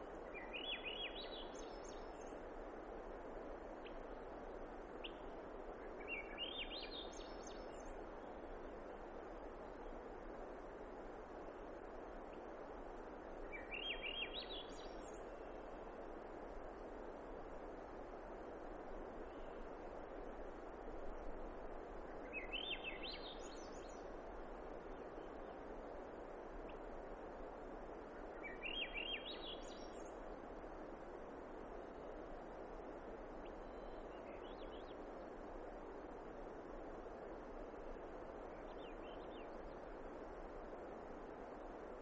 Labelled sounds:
Swainson's Thrush (Catharus ustulatus)
- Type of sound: song